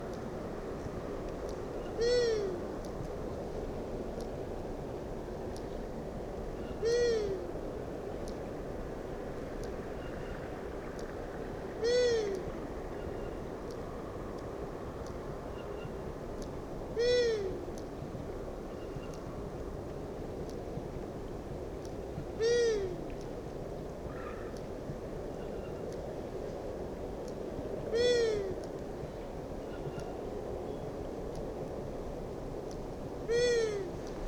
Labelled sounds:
Long-eared Owl (Asio otus)
- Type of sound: song
- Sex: female
- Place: Villepreux, Yvelines, Île-de-France, France
- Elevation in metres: 80
- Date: 2020-04-01 02:30